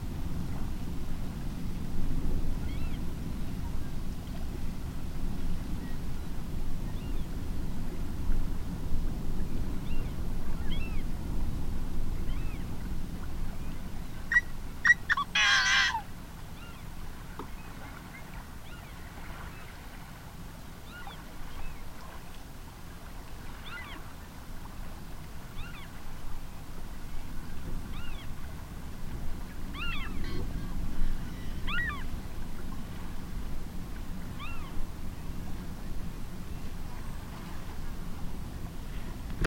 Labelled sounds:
Yellow-headed Blackbird (Xanthocephalus xanthocephalus)
- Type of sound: song
- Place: Hope Lake, Glacier County, Montana, United States
- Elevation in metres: 1200
- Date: 2016-05-15 14:06